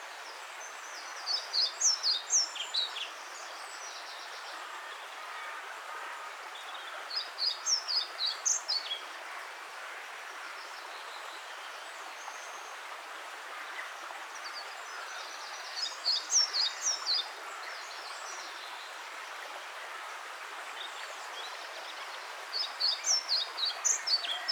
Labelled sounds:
European Pied Flycatcher (Ficedula hypoleuca)
- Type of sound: song